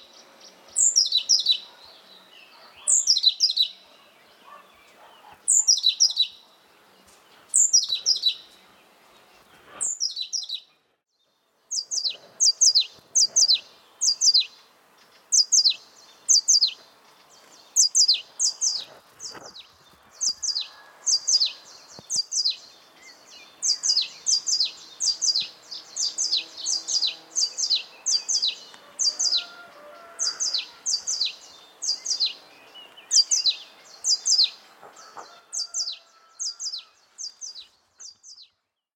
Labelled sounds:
African Blue Tit (Cyanistes teneriffae)
- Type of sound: call